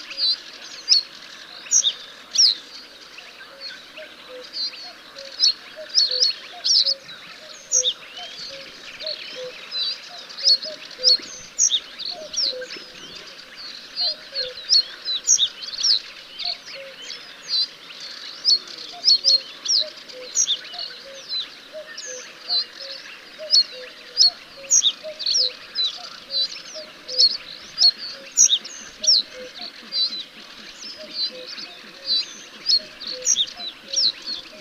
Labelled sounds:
Common Reed Bunting (Emberiza schoeniclus)